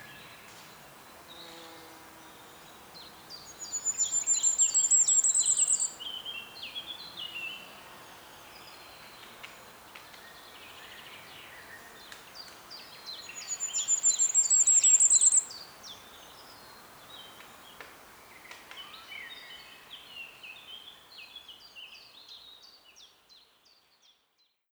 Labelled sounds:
Common Firecrest (Regulus ignicapilla)
- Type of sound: song